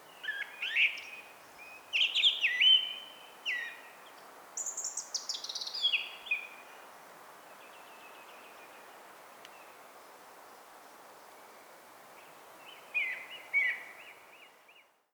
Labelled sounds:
Song Thrush (Turdus philomelos)
- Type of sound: song